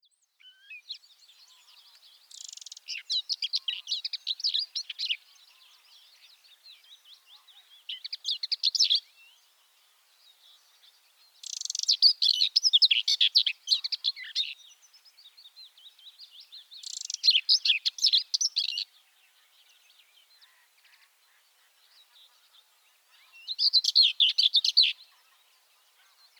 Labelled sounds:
Common Whitethroat (Curruca communis)
- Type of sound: song
- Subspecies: communis
- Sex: male
- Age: adult
- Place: Robbenjager (near De Cocksdorp), Texel, Noord-Holland, Netherlands
- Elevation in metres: 0
- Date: 2020-06-02 05:00